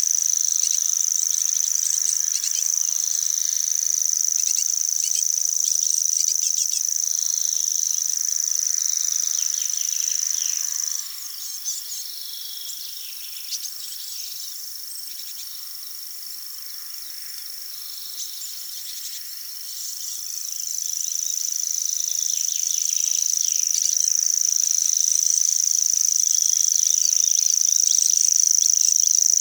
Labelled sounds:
Common Grasshopper Warbler (Locustella naevia)
- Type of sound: song